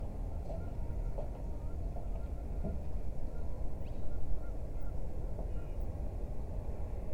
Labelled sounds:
Spotted Crake (Porzana porzana)
- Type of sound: flight call
- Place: Culemborg, Culemborg, Gelderland, Netherlands
- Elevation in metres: 0
- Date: 2020-03-18 23:00